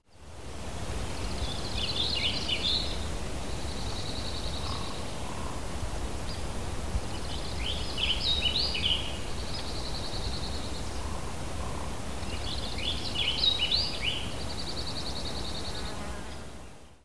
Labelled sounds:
Warbling Vireo (Vireo gilvus)
- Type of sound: song
- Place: Old La Veta Pass, Huerfano County, Colorado, United States
- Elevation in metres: 2800
- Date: 2016-06-11 16:01